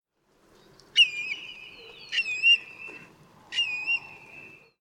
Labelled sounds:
Grey Plover (Pluvialis squatarola)
- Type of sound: flight call
- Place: Åheden, Umeå Municipality, Västerbottens län, Sweden
- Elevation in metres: 0
- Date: 2020-09-29 08:30